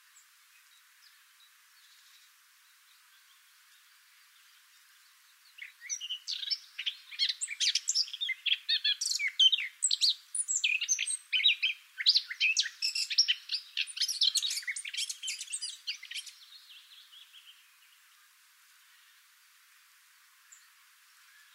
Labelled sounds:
Eurasian Blackcap (Sylvia atricapilla)
- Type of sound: song